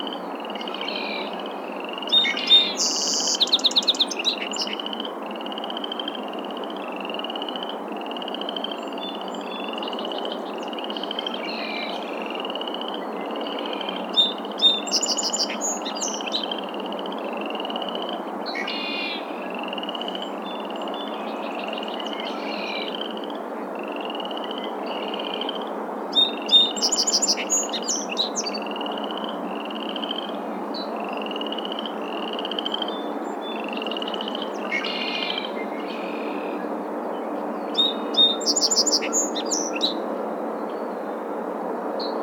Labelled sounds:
Song Sparrow (Melospiza melodia)
- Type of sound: song